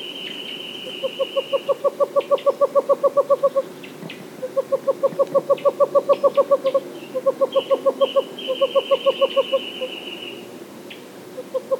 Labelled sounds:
Western Screech Owl (Megascops kennicottii)